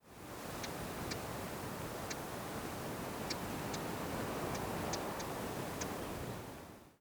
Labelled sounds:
Tristram's Warbler (Curruca deserticola)
- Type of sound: call
- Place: Douz, Kebili, Tunisia
- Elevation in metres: 20
- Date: 2016-02-13 13:30